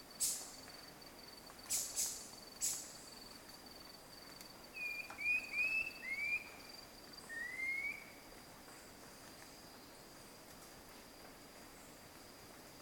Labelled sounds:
Flutist Wren (Microcerculus ustulatus)
- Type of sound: call, song
- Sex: female, male
- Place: KM756, Troncal 10, Sierra de Lema, Bolívar, Venezuela
- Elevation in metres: 1400
- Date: 2013-02-07 07:56
- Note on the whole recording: Distance to mic. c.10m. Calls (from presumed female) and song (from presumed male) in initial immediate response to self playback (of song). Singing bird seen after recording